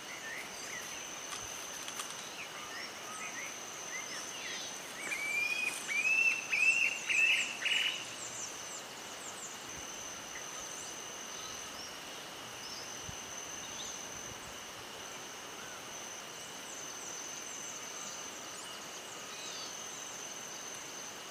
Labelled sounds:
Narrow-billed Woodcreeper (Lepidocolaptes angustirostris)
- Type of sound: song